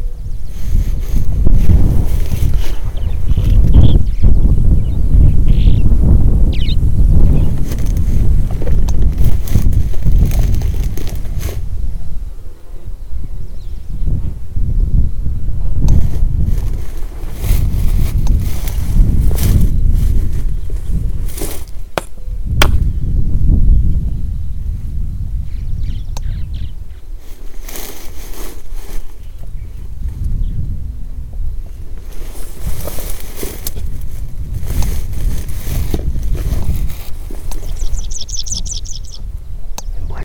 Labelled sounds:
Greater Yellow Finch (Sicalis auriventris)
- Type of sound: song